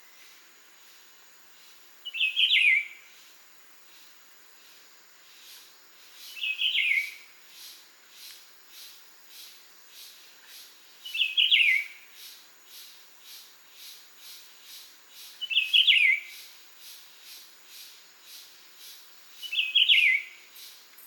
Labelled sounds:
Rufous-browed Peppershrike (Cyclarhis gujanensis)
- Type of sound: song